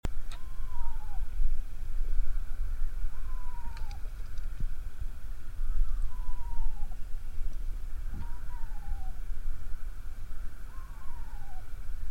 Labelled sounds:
Eastern Screech Owl (Megascops asio)
- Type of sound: duet, song
- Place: Crow Valley, Weld County, Colorado, United States
- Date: 2008-08-17 01:34